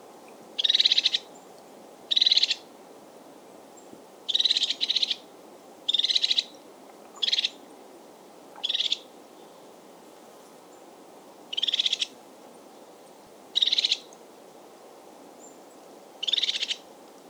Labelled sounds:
European Crested Tit (Lophophanes cristatus)
- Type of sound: call
- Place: Överrödå, Umeå, Västerbottens län, Sweden
- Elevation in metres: 280
- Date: 2017-08-01 09:00